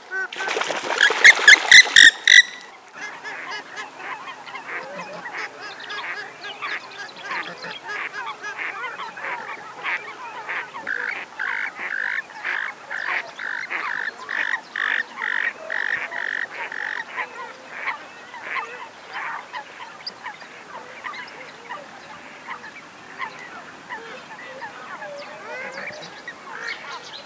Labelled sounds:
Western Swamphen (Porphyrio porphyrio)